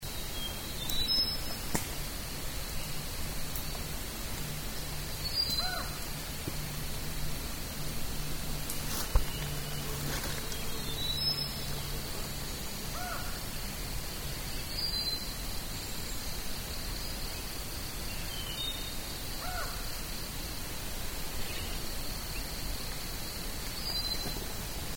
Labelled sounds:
Mountain Tailorbird (Phyllergates cucullatus)
- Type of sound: song
- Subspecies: stentor
- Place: Indonesia Sulawesi, Lore Lindu, Danau Tambing, Indonesia
- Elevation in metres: 1850
- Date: 2011-08-10 09:30